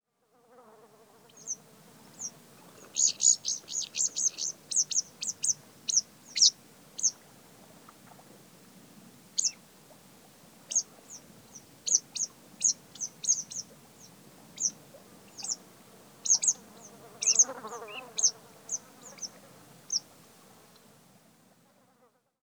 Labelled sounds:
Eastern Yellow Wagtail (Motacilla tschutschensis)
- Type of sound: call, song
- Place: Jiuduansha Wetland National Nature Reserve, Shanghai, China
- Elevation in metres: 0
- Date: 2023-09-08 08:59